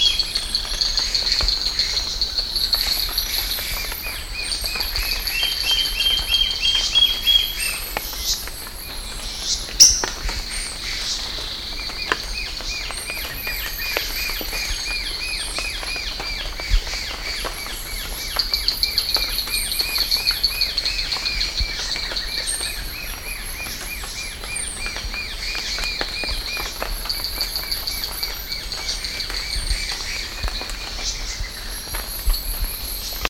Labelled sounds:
Rufous-breasted Leaftosser (Sclerurus scansor)
- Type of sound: song